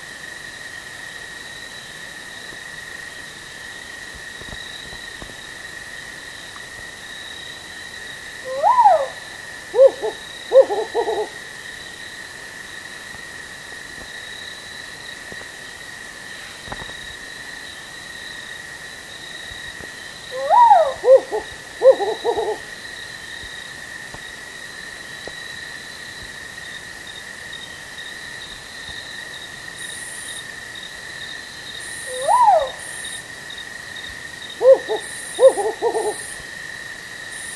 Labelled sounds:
African Wood Owl (Strix woodfordii)